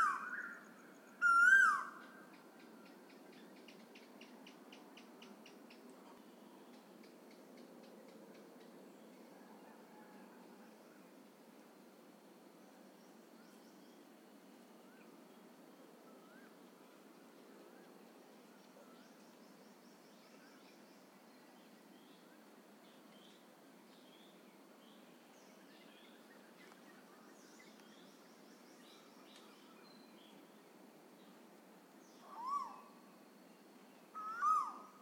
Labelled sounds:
Asian Koel (Eudynamys scolopaceus)
- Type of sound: song